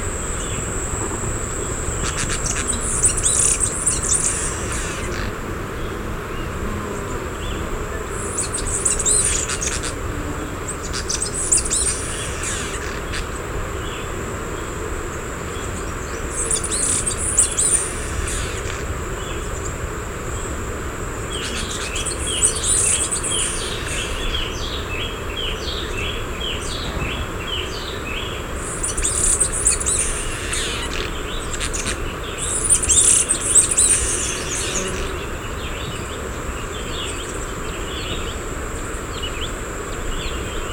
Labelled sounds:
Slaty Finch (Haplospiza rustica)
- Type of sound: song